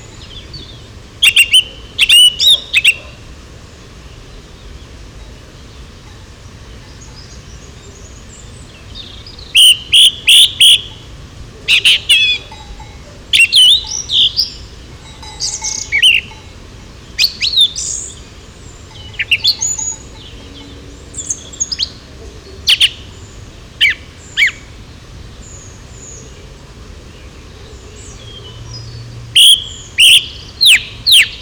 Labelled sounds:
Song Thrush (Turdus philomelos)
- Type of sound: song